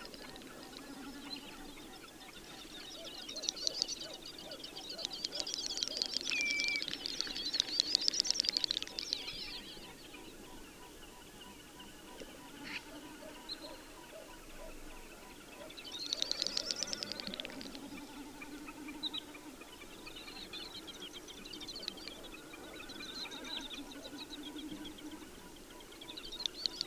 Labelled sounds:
Great Snipe (Gallinago media)
- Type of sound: song